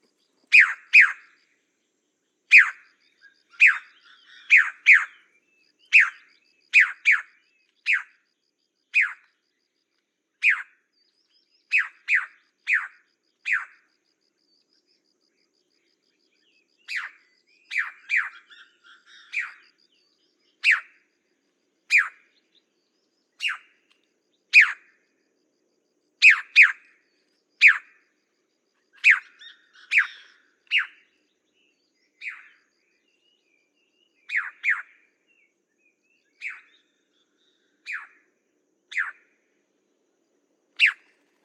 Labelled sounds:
Masked Laughingthrush (Pterorhinus perspicillatus)
- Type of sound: call
- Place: Tung Chung, Lantau, Hong Kong, China
- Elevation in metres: 30
- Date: 2004-04-21 19:00